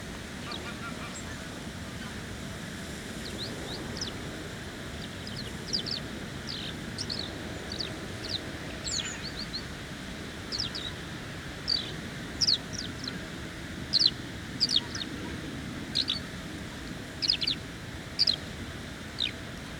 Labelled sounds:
Eurasian Skylark (Alauda arvensis)
- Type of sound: flight call
- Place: Wijk bij Duurstede, Wijk bij Duurstede, Utrecht, Netherlands
- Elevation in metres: 4
- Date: 2019-10-26 9:36
- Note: Flight calls of 2 individuals given during autumn migration. Due to a SW headwind of approx 4 Bft, most songbirds were flying low. These two birds had to 'pull up' to pass over the migration site and in doing so passed the microphones at very close range. Olympus LS12 with 2 Primo EM172 mics